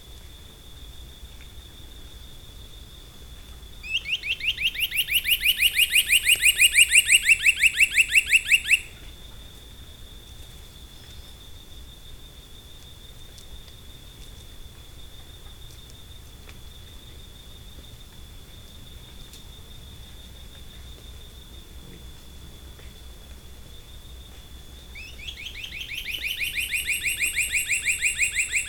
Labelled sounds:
Planalto Woodcreeper (Dendrocolaptes platyrostris)
- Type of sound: song